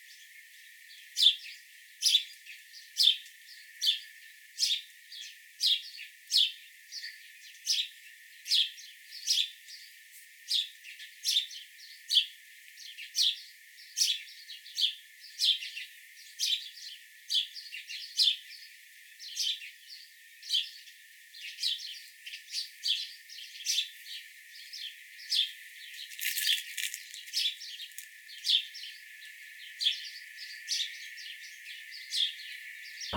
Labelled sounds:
House Sparrow (Passer domesticus)